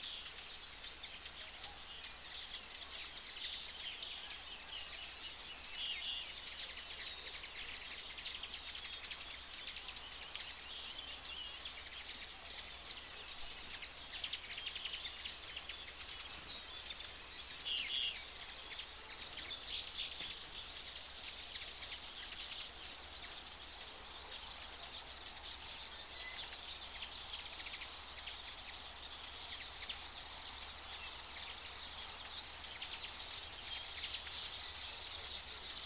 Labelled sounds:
Common Linnet (Linaria cannabina)